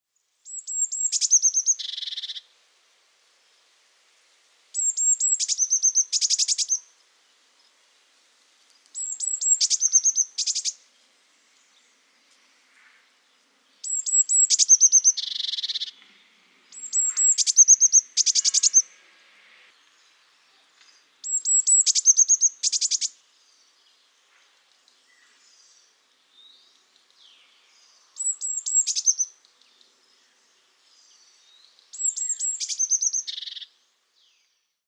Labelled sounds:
Eurasian Blue Tit (Cyanistes caeruleus)
- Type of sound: song
- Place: Baix Camp (near Riudecols), Tarragona, Catalunya, Spain
- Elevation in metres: 340
- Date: 2020-03-14 09:30